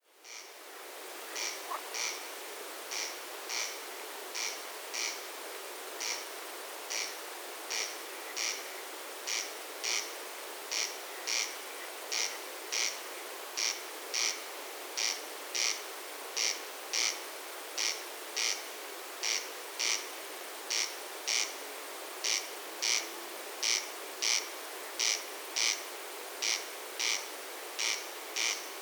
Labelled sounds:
Corn Crake (Crex crex)
- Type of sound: song
- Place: Tychy, Tychy, śląskie, Poland
- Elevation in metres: 240
- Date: 2019-06-27 23:15
- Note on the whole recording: Wet meadow in the forest, high pass filter 350 Hz 48 dB, ZOOM H1n